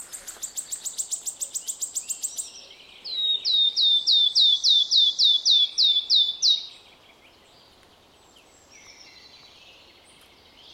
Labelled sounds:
Wood Warbler (Phylloscopus sibilatrix)
- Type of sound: song
- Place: Vouillé, Vienne, Nouvelle-Aquitaine, France
- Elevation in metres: 140
- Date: 2017-05-01 10:00
- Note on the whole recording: Mixed forest, hardwood plot (oaks and beeches). A complete song (piping-song + trill-song) from an unpaired male. Different bird than XC387502